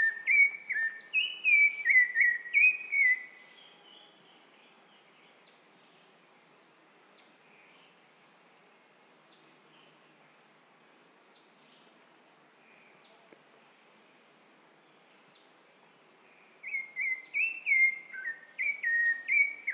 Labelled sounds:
Rufous-bellied Thrush (Turdus rufiventris)
- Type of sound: song